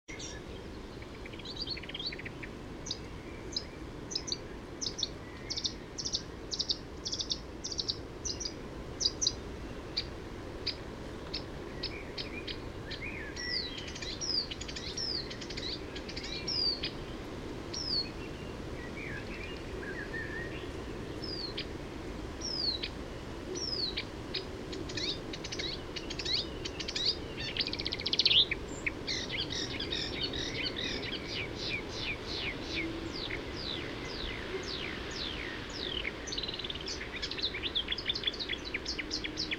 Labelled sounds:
Marsh Warbler (Acrocephalus palustris)
- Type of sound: song
- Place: Uppsala, Uppsala, Uppsala län, Sweden
- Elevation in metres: 10
- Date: 2017-05-28 21:10